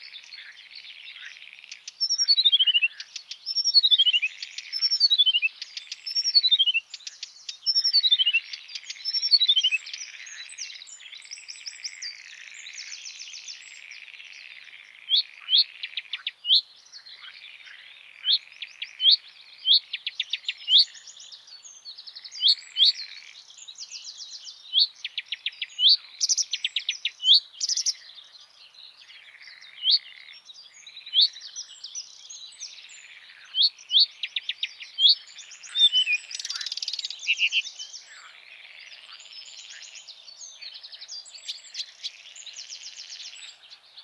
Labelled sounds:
Blyth's Reed Warbler (Acrocephalus dumetorum)